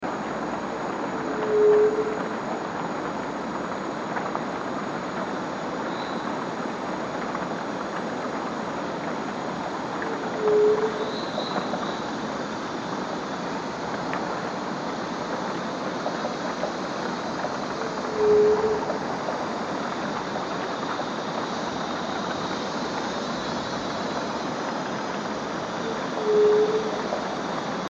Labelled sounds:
White-tipped Dove (Leptotila verreauxi)
- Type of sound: song
- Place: Golfito, Puntarenas, Costa Rica
- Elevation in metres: 200
- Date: 2012-08-15 10:00